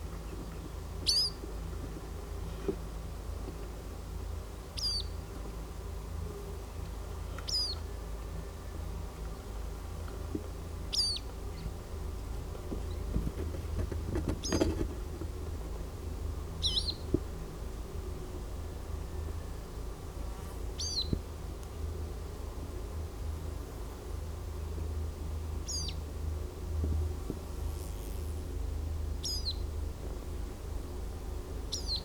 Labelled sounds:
Rock Sparrow (Petronia petronia)
- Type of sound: call